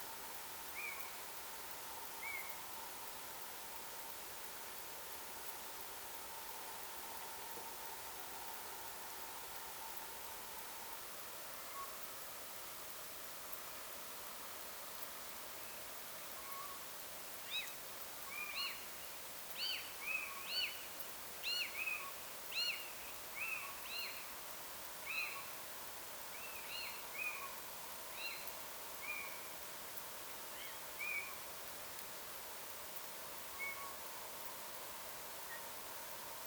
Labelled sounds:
Little Owl (Athene noctua)